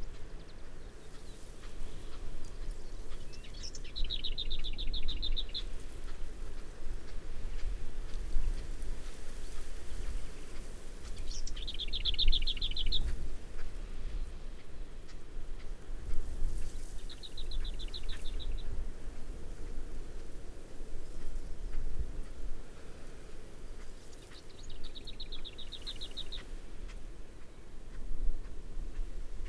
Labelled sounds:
Lesser Whitethroat (Curruca curruca)
- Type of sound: song